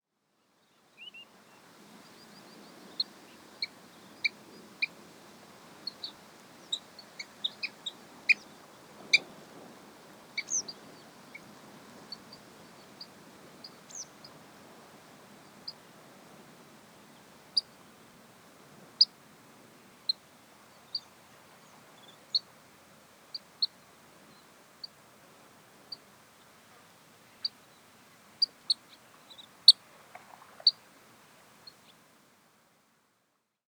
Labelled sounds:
Kentish Plover (Charadrius alexandrinus)
- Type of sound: call, flight call
- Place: Jiuduansha Wetland National Nature Reserve, Shanghai, China
- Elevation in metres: 0
- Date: 2023-09-07 16:29